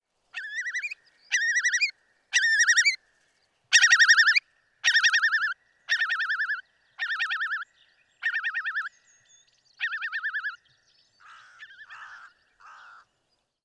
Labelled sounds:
Eurasian Curlew (Numenius arquata)
- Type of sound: call, flight call, song
- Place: Kabansky Zakaznik, Buryatiya Republits, Russian Federation
- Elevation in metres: 440
- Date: 2018-06-12 07:30